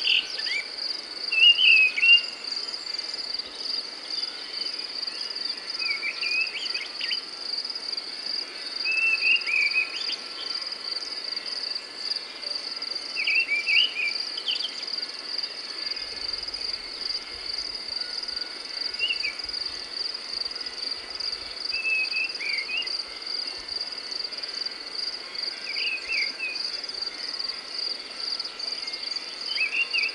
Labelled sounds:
Mistle Thrush (Turdus viscivorus)
- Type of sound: song